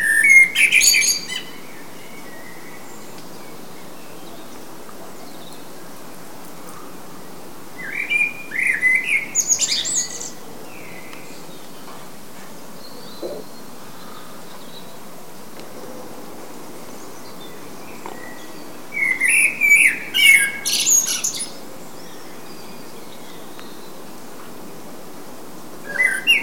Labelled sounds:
Common Blackbird (Turdus merula)
- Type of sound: song